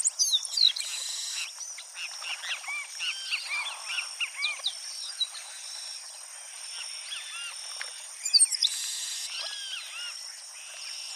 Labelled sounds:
Chestnut-capped Blackbird (Chrysomus ruficapillus)
- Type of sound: song